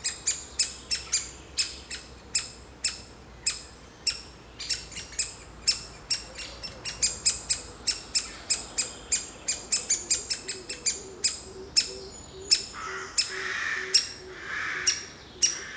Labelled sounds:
Great Spotted Woodpecker (Dendrocopos major)